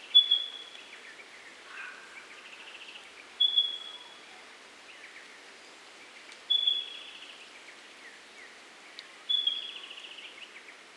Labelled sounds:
Spotted Pardalote (Pardalotus punctatus)
- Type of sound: song